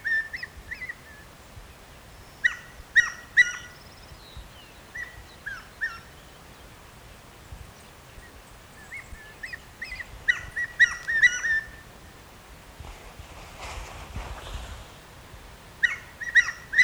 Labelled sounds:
Tawny Antpitta (Grallaria quitensis)
- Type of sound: song